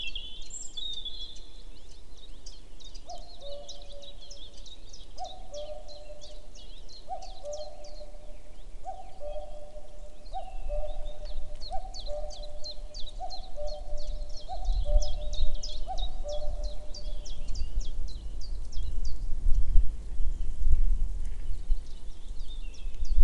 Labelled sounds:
Common Cuckoo (Cuculus canorus)
- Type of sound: song
- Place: Bishops Wood, near Chipnall, Shropshire/Staffordshire, England, United Kingdom
- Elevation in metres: 140
- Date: 2021-04-30 11:00